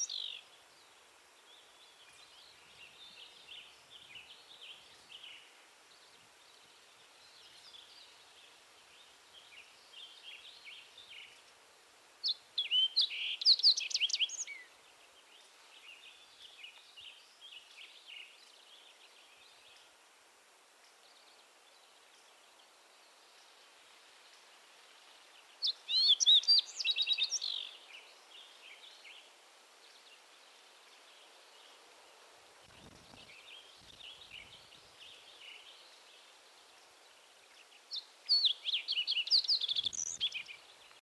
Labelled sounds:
Thick-billed Fox Sparrow (Passerella megarhyncha)
- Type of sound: song